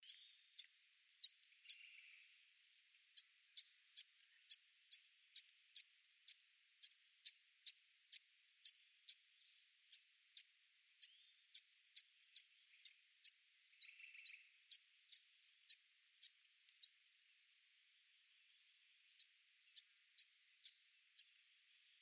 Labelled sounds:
Green-tailed Warbler (Microligea palustris)
- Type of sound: call
- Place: El Aceitellar, Pedernales, Dominican Republic
- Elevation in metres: 950
- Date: 2016-03-18 08:00